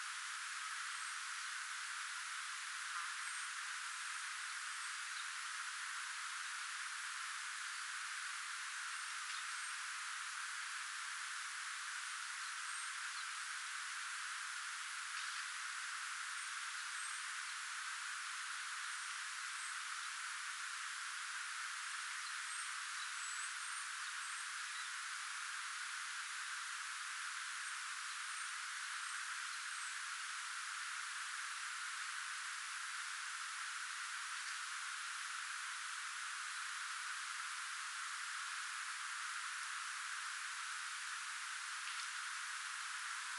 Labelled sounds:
Great Tit (Parus major)
- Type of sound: call